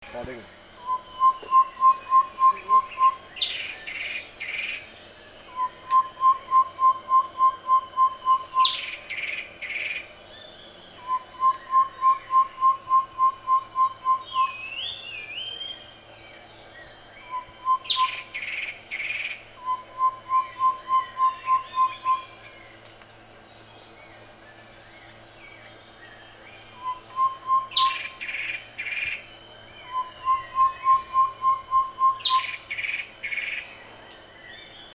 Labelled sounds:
Black-throated Babbler (Stachyris nigricollis)
- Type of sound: song
- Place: Taman Negara, Pahang, Malaysia
- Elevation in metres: 100
- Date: 2010-03-14 08:30